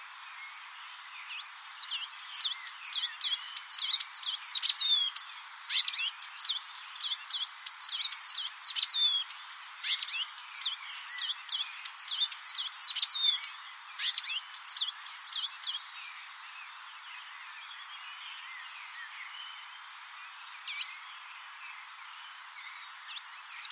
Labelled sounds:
Blue-grey Tanager (Thraupis episcopus)
- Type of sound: song